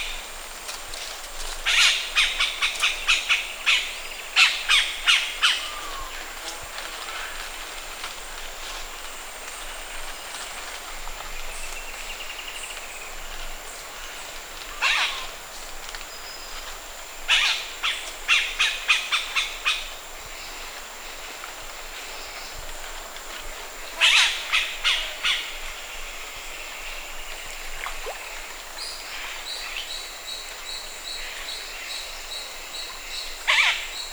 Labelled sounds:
Yellow-rumped Cacique (Cacicus cela)
- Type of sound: chamado